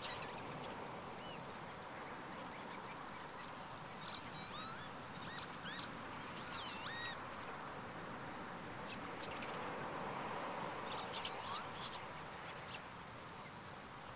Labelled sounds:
Northern Lapwing (Vanellus vanellus)
- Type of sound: nocturnal flight call